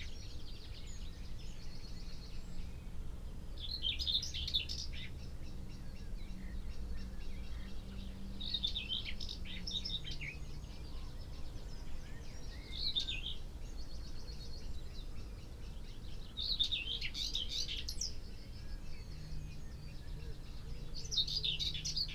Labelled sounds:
Common Whitethroat (Curruca communis)
- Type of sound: song